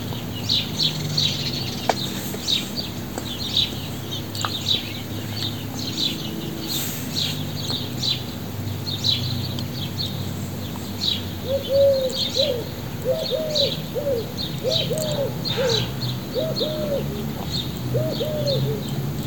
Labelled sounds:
Eurasian Collared Dove (Streptopelia decaocto)
- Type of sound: song